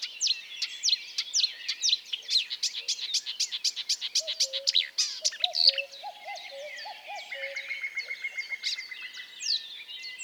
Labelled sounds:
Marsh Warbler (Acrocephalus palustris)